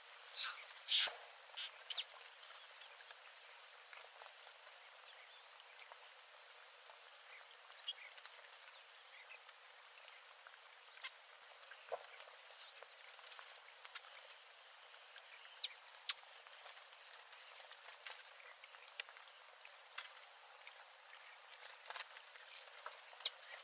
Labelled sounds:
Black-headed Weaver (Ploceus melanocephalus)